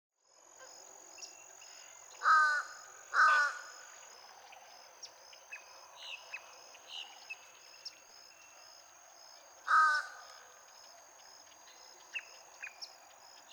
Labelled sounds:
Fish Crow (Corvus ossifragus)
- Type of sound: call
- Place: Viera Wetlands, Florida, United States
- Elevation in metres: 10
- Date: 2014-01-01 10:11